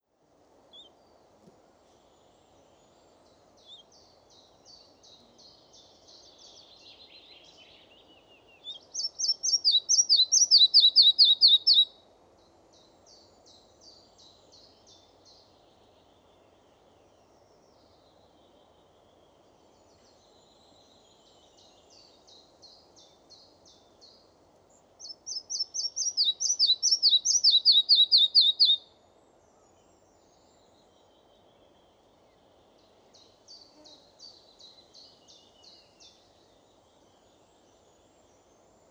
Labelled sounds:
Red-breasted Flycatcher (Ficedula parva)
- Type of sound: song
- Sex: male
- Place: Holmögadd, Västerbottens län, Sweden
- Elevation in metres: 0
- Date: 2019-06-07 07:00